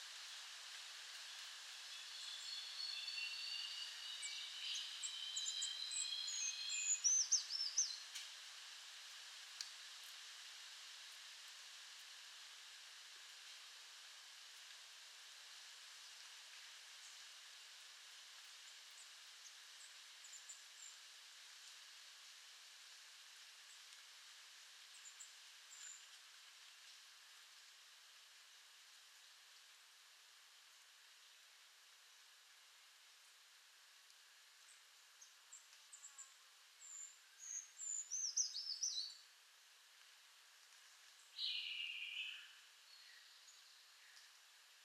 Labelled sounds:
Brown Creeper (Certhia americana)